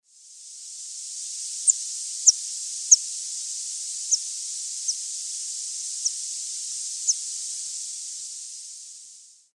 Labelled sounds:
Ash-breasted Sierra Finch (Geospizopsis plebejus)
- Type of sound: song
- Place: PN Quebrada del Condorito, Cordoba, Argentina
- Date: 2007-01-06